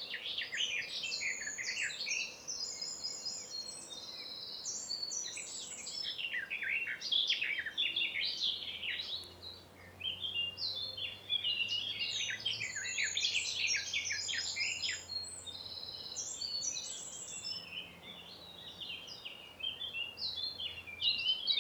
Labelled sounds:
Garden Warbler (Sylvia borin)
- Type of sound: song